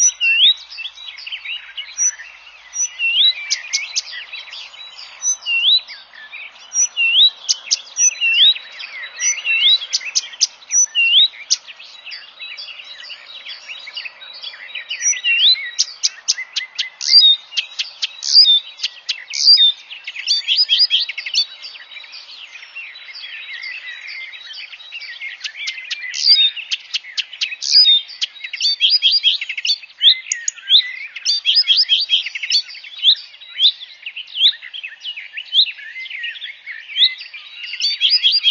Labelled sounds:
Blyth's Reed Warbler (Acrocephalus dumetorum)